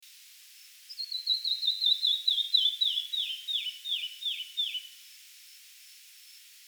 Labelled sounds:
Canyon Wren (Catherpes mexicanus)
- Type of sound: song
- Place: Lazy UO Ranch, Las Animas County, Colorado, United States
- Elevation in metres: 1700
- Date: 2014-05-25 09:30